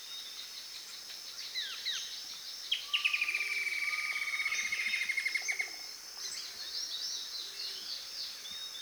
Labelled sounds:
Straight-billed Woodcreeper (Dendroplex picus)
- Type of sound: song
- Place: Puerto Rico, Manuripi, Pando Department, Bolivia
- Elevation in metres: 170
- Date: 2022-09-18 7:23